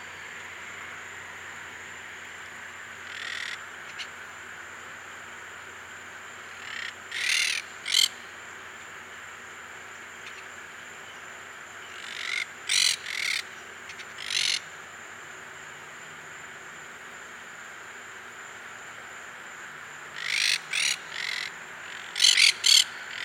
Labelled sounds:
Monk Parakeet (Myiopsitta monachus)
- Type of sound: call